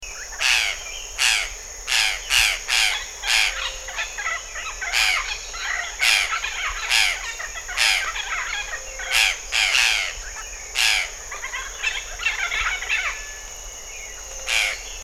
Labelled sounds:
Purplish Jay (Cyanocorax cyanomelas)
- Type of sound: song
- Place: Comunidad Nativa Boca ishiriwe, Rio Chilive, Madre de Dios, Peru
- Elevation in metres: 300
- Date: 2014-02-01 17:30